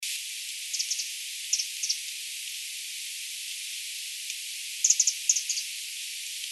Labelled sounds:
Eurasian Wren (Troglodytes troglodytes)
- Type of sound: alarm call
- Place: Siebentischwald, Augsburg, Bavarian Swabia, Bavaria, Germany
- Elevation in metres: 500
- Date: 2015-11-02 07:00